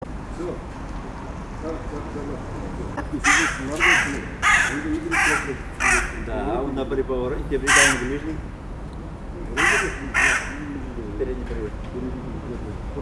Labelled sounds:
Hooded Crow (Corvus cornix)
- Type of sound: alarm call
- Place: Cheboksary, gorod Cheboksary, Chuvashia, Russian Federation
- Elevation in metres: 150
- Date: 2014-01-14 10:30